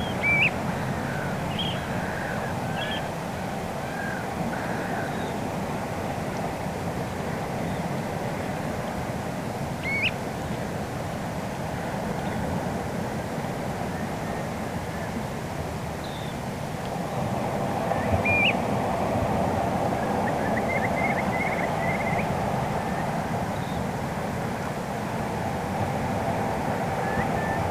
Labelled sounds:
Common Ringed Plover (Charadrius hiaticula)
- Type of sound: nocturnal flight call